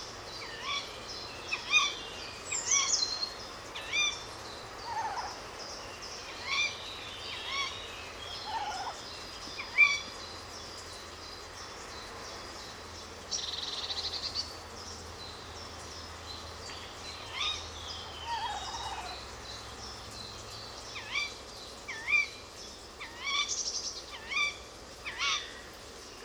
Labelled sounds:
Tawny Owl (Strix aluco)